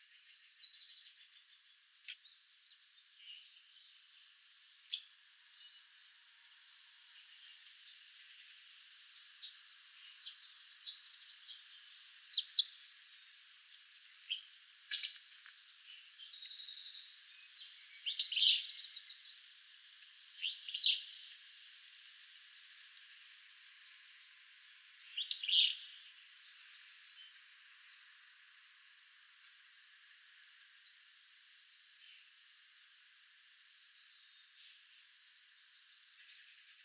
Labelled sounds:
Willow Flycatcher (Empidonax traillii)
- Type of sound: song